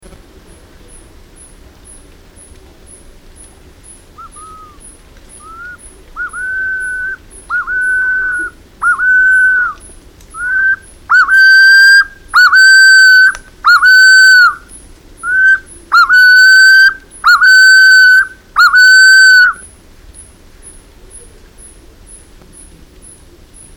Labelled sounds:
Golden-headed Quetzal (Pharomachrus auriceps)
- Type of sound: song
- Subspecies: auriceps
- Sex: male
- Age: adult
- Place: Refugio del Tororoy, above Guayabetal, Cundinamarca, Colombia
- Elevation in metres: 2200
- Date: 2022-04-22 14:07
- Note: Unfortunately somewhat overmodulated. At least one female and one male were nearby, suspicion that this is the male. There was another male audible in the distance. This recording was made after use of song playback